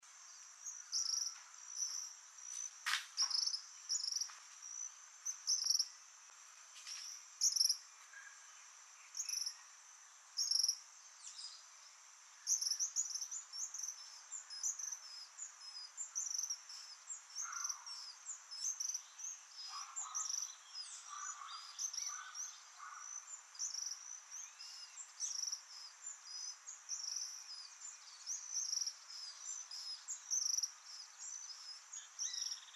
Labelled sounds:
Tropical Kingbird (Tyrannus melancholicus)
- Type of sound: Call
- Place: Brasil/RJ/Angra dos Reis/Ilha grande/Poblado CEADS, Brazil
- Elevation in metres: 5
- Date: 2012-03-14 18:01